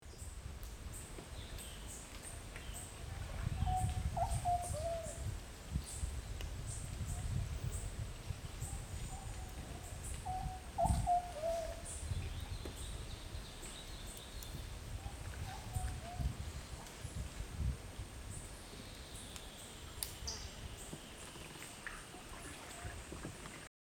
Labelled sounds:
Short-billed Pigeon (Patagioenas nigrirostris)
- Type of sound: call
- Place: Isla Bastimento, Bocas del Toro, Panama
- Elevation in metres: 10
- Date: 2013-05-05 10:00